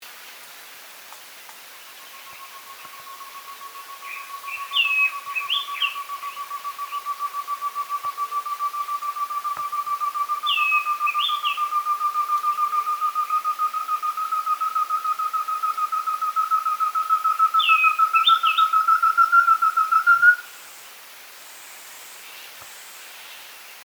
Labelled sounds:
Cryptic Antthrush (Chamaeza meruloides)
- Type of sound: song
- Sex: male
- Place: Red Trail, Reserva Ecologica Guapiaçu, RJ, Brazil
- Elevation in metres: 900
- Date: 2017-10-21 15:30
- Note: Understory of elfin forest with plentiful bamboo, about 40ft away. Heard first then called in closer with playback